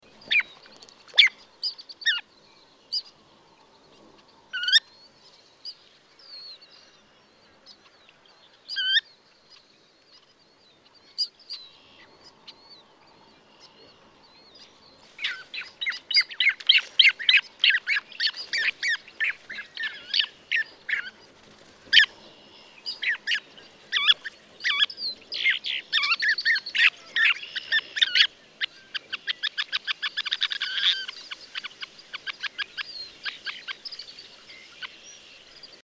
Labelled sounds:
Stilt Sandpiper (Calidris himantopus)
- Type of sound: call
- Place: Belzoni, Humphreys County, Mississippi, United States
- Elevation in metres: 30
- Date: 2016-05-11 13:00
- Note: birds seen in converted catfish ponds. many shorebirds present